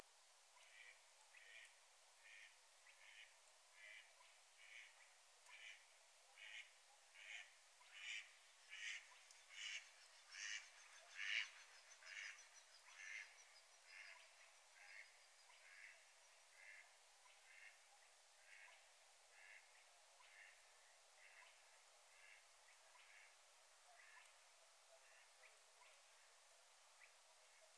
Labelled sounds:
Mallard (Anas platyrhynchos)
- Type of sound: flight call
- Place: Gmina Jeziorzany (near Blizocin), Lubartów County, Lublin Voivodeship, Poland
- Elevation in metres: 130
- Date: 2022-04-22 22:20